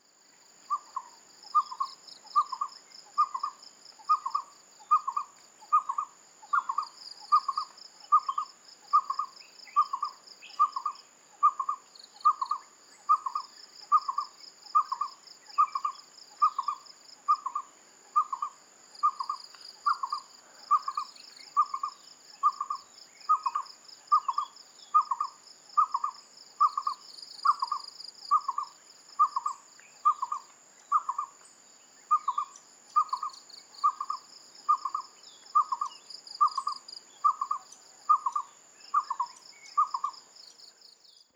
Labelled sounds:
Moustached Barbet (Psilopogon incognitus)
- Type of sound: song
- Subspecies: eurous
- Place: Pha Ngern valley and viewpoint, Vang Vieng, Vientiane Province, Laos
- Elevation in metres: 500
- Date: 2020-05-24 07:45
- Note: Initially thought to be Blue-throated Barbet and uploaded as such, but actually sounds like better match for Moustached Barbet